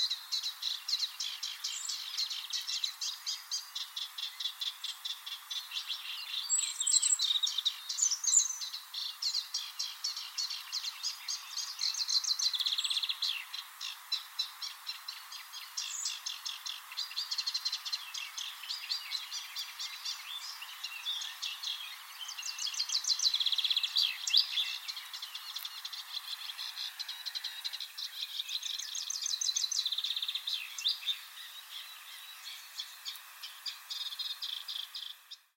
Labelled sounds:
Eurasian Reed Warbler (Acrocephalus scirpaceus)
- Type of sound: song